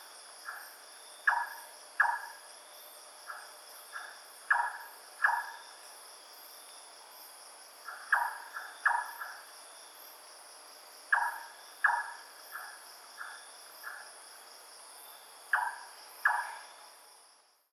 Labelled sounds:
Large-tailed Nightjar (Caprimulgus macrurus)
- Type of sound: song